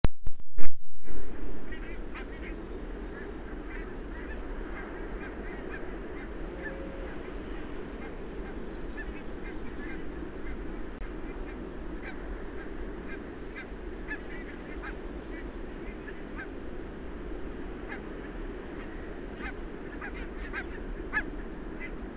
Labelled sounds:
Barnacle Goose (Branta leucopsis)
- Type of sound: flight call
- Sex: female, male
- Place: Suffolk Coastal District (near Saxmundham), Suffolk, England, United Kingdom
- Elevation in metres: 0
- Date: 2012-09-10 06:30
- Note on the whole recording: Barnacle geese flight call ... not filtered ... parabolic